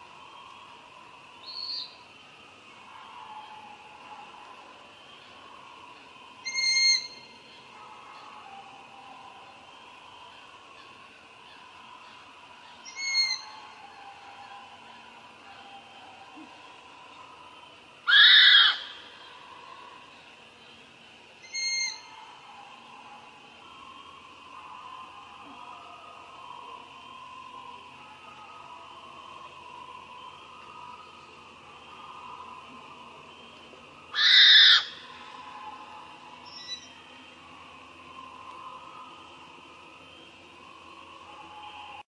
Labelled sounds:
Striped Owl (Asio clamator)
- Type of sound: call